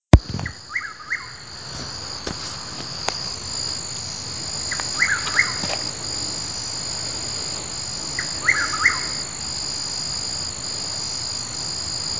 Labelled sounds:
Chuck-will's-widow (Antrostomus carolinensis)
- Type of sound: call
- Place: Austin, Travis County, Texas, United States
- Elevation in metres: 160
- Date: 2016-04-18 21:00